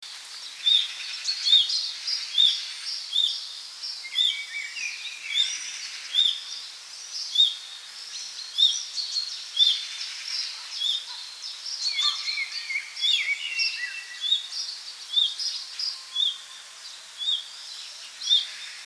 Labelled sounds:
Red-breasted Flycatcher (Ficedula parva)
- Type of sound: call
- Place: Hel, pucki, pomorskie, Poland
- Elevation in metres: 10
- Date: 2018-06-02 07:00